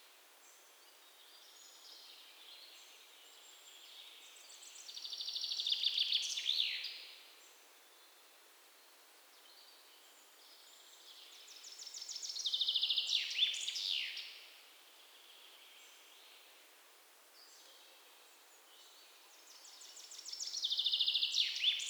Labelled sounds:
Common Chaffinch (Fringilla coelebs)
- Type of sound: song